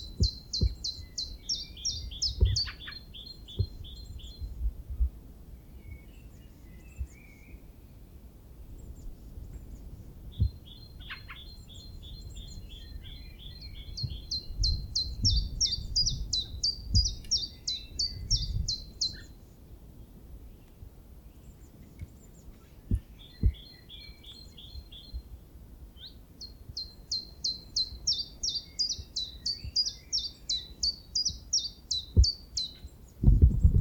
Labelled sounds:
Common Chiffchaff (Phylloscopus collybita)
- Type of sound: song